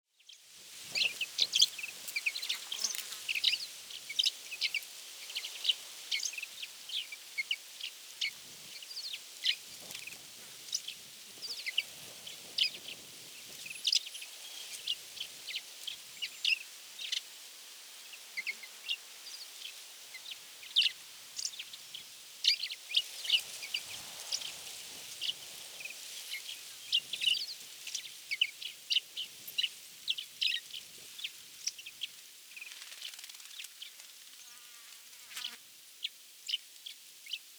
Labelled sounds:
Desert Sparrow (Passer simplex)
- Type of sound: call
- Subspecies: saharae
- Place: Aousserd road, Western Sahara, Morocco
- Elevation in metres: 287
- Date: 2014-03-05 13:30